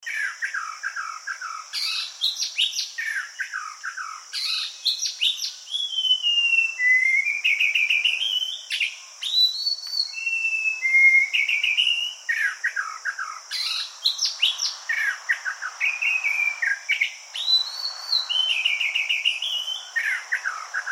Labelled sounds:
Visayan Shama (Copsychus superciliaris)
- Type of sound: song
- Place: Siaton, Negros Oriental, Central Visayas, Philippines
- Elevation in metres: 70
- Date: 2016-05-16 17:00